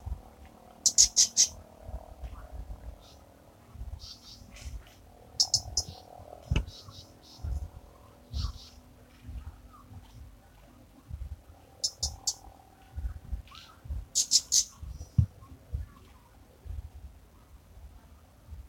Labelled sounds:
Tickell's Blue Flycatcher (Cyornis tickelliae)
- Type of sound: call
- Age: adult
- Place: Dhanpuri, Panchmahal, Gujarat, India
- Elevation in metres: 120
- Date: 2021-02-20 19:00